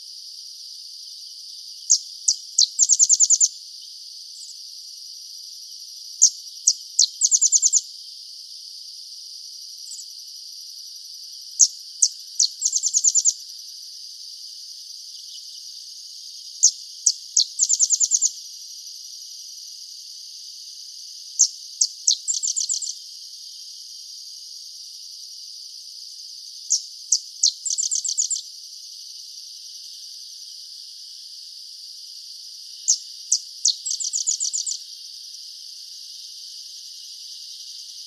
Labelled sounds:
Sedge Wren (Cistothorus stellaris)
- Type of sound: song